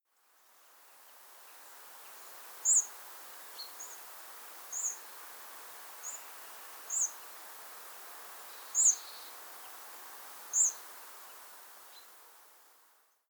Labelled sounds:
Hawfinch (Coccothraustes coccothraustes)
- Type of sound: flight call
- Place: Arnhem, Arnhem, Gelderland, Netherlands
- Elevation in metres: 10
- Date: 2017-09-07 07:19